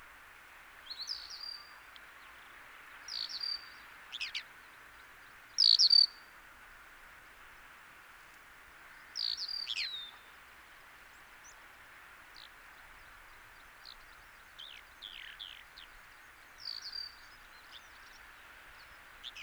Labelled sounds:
Eurasian Skylark (Alauda arvensis)
- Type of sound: call
- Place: St Davids, Pembrokeshire, Wales, United Kingdom
- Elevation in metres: 0
- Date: 2022-06-15 06:06
- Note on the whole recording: food in bill